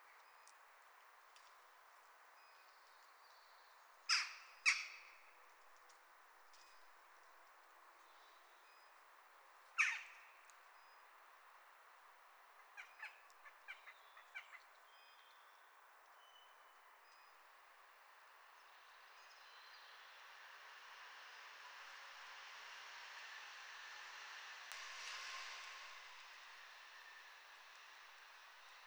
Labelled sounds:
Western Jackdaw (Coloeus monedula)
- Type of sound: call